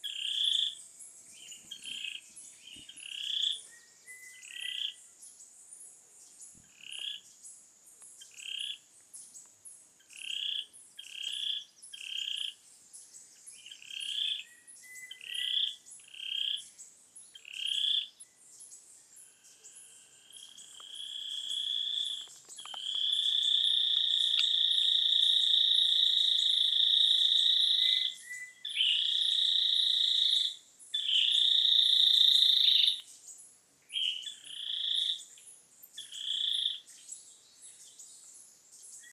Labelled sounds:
Spillmann's Tapaculo (Scytalopus spillmanni)
- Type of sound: song